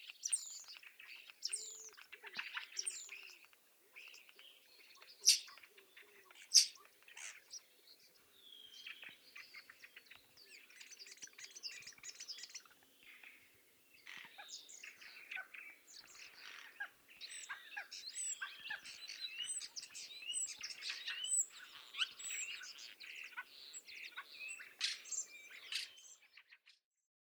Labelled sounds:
Common Starling (Sturnus vulgaris)
- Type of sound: song